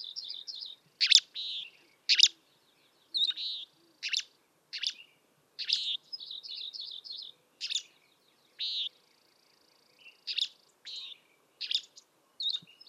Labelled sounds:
Black-throated Grey Warbler (Setophaga nigrescens)
- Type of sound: dawn song